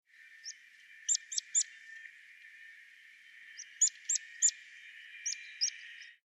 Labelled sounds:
Meadow Pipit (Anthus pratensis)
- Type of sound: flight call
- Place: Voorhaven Zeebrugge, West-Vlaanderen, Belgium
- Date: 2007-10-14 09:45